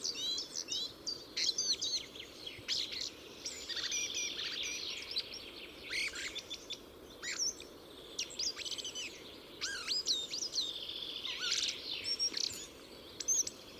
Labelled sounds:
Common Blackbird (Turdus merula)